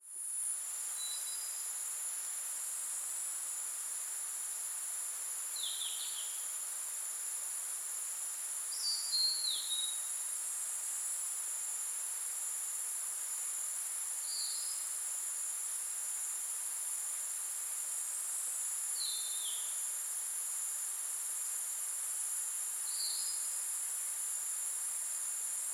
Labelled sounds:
Blue-rumped Parrot (Psittinus cyanurus)
- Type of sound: call, song
- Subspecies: cyanurus
- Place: Central Catchment Nature Reserve, Singapore
- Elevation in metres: 50
- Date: 2023-05-07 16:30